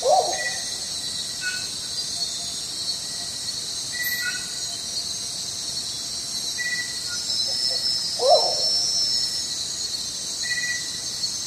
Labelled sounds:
Black-banded Owl (Strix huhula)